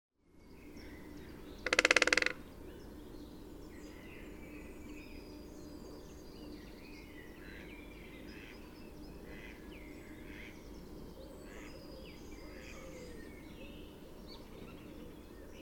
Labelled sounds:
Great Spotted Woodpecker (Dendrocopos major)
- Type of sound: drumming
- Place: Broek De Naeyer (near Willebroek), Antwerpen, Vlaanderen, Belgium
- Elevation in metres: 0
- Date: 2021-02-28 08:00